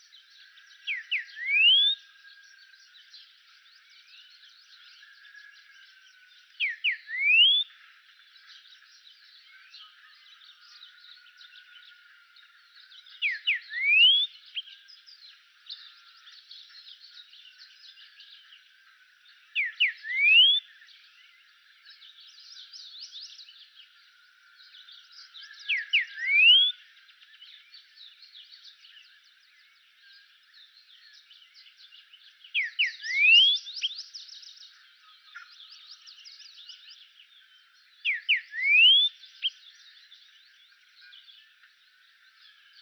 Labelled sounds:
Cinnamon-bellied Saltator (Saltator grandis)